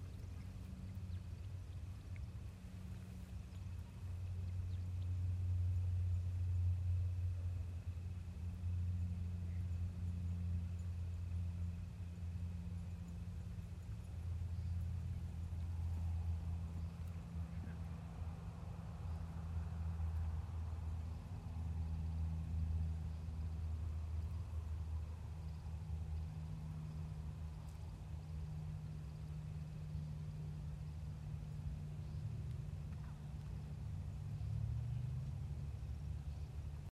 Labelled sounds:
American Woodcock (Scolopax minor)